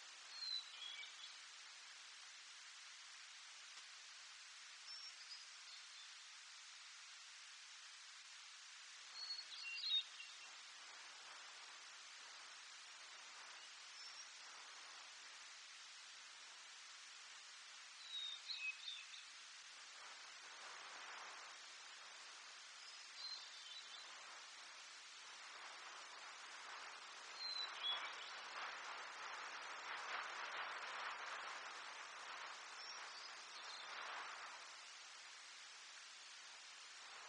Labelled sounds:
Hermit Thrush (Catharus guttatus)
- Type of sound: song